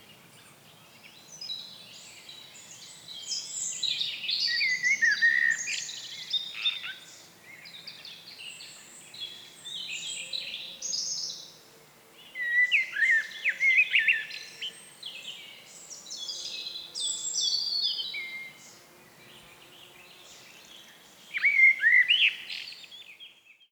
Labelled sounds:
Common Blackbird (Turdus merula)
- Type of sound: song